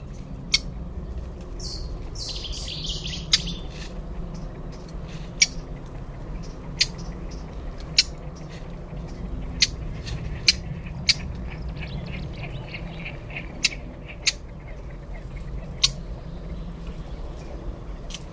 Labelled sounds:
Sedge Warbler (Acrocephalus schoenobaenus)
- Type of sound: call